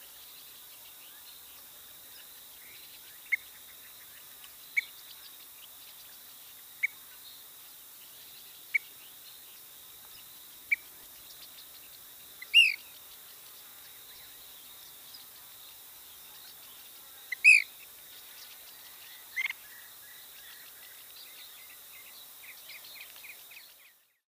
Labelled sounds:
Ash-throated Flycatcher (Myiarchus cinerascens)
- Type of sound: call